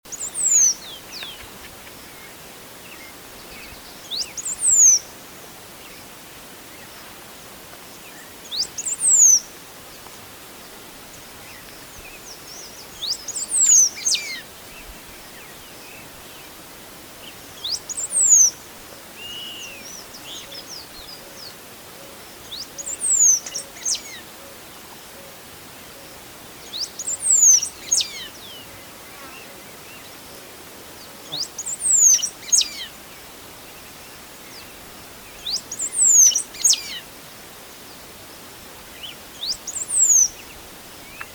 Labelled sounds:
Pampa Finch (Embernagra platensis)
- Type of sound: song
- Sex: female, male
- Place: Ribeirão Vermelho, Ribeirão Vermelho, Minas Gerais, Brazil
- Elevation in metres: 750
- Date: 2014-11-09 14:11